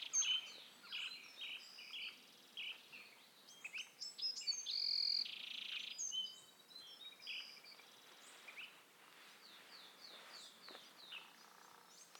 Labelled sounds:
Bewick's Wren (Thryomanes bewickii)
- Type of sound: song